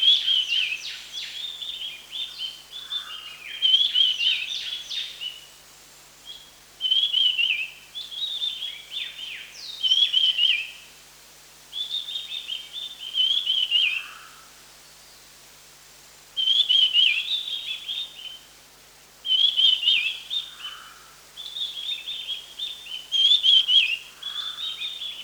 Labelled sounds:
Mountain Wren-Babbler (Gypsophila crassa)
- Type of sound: song